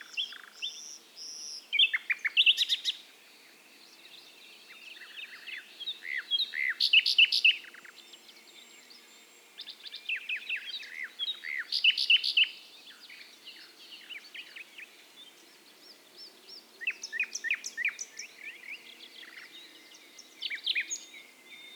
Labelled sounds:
Common Nightingale (Luscinia megarhynchos)
- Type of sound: song